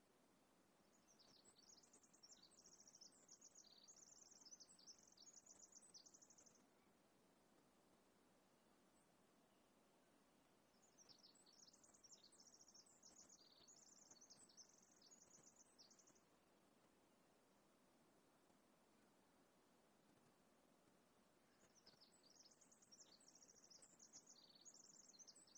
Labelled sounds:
Pacific Wren (Troglodytes pacificus)
- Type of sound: song